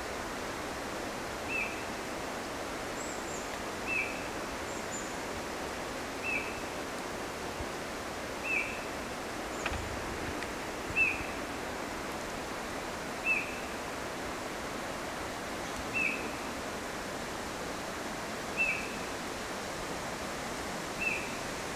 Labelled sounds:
Eurasian Bullfinch (Pyrrhula pyrrhula)
- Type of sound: call